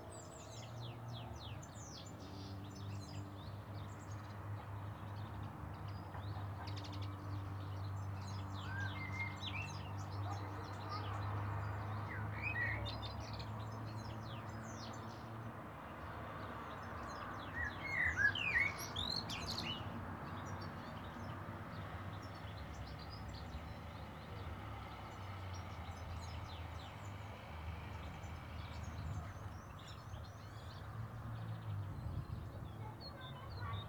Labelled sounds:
Common Blackbird (Turdus merula)
- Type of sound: song